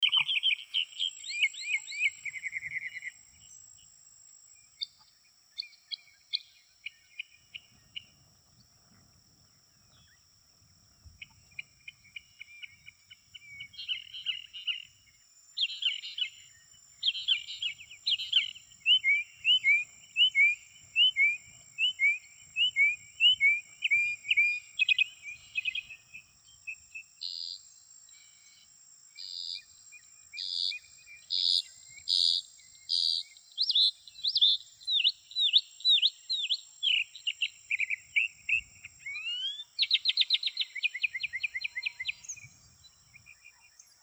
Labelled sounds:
Northern Mockingbird (Mimus polyglottos)
- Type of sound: song
- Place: Anahuac, Chambers County, Texas, United States
- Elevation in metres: 0
- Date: 2014-04-14 08:00